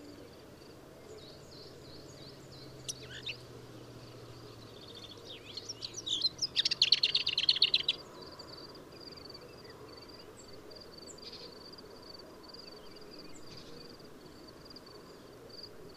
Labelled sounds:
Lesser Whitethroat (Sylvia curruca)